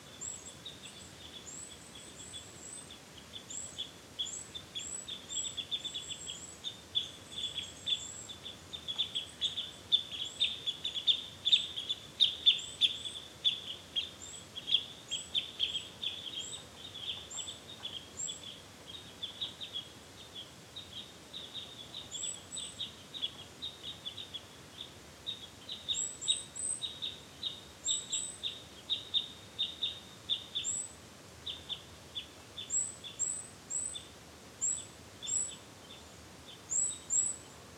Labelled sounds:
Parrot Crossbill (Loxia pytyopsittacus)
- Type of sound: flight call
- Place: Sönnerstgrundet, Umeå, Västerbottens län, Sweden
- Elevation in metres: 0
- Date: 2022-09-05 09:00